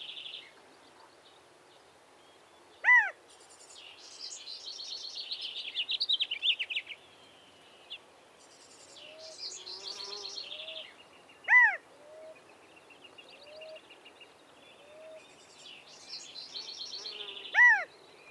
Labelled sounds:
California Quail (Callipepla californica)
- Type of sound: call